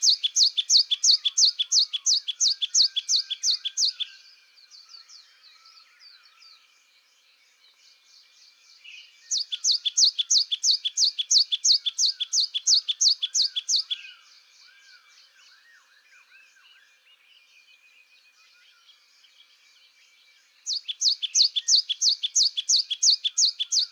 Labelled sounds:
Japanese Tit (Parus minor)
- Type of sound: song